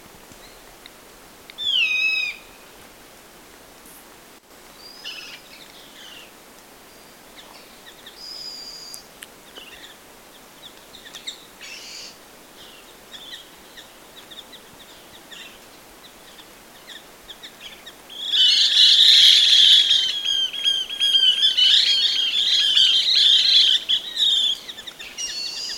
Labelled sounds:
White-throated Laughingthrush (Pterorhinus albogularis)
- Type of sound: call
- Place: North slope Mandala Pass, India
- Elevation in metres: 2500
- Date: 2017-02-27 08:00
- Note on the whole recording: More than 20 birds in open forest above road, 10 km north of Mandala Pass